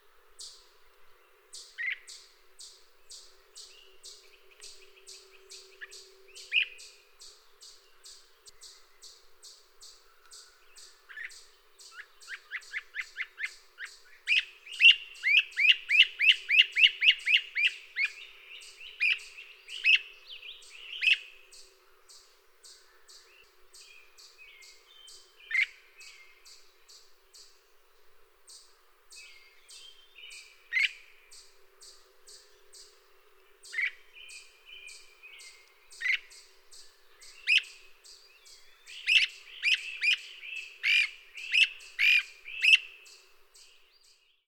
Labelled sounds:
Great Crested Flycatcher (Myiarchus crinitus)
- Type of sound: call